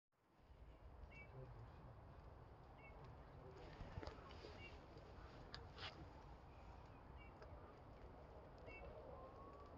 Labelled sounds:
Eurasian Bullfinch (Pyrrhula pyrrhula)
- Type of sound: call
- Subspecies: pyrrhula
- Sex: male
- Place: Cordenons, Province of Pordenone, Friuli-Venezia Giulia, Italy
- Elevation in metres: 30
- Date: 2023-12-23 09:01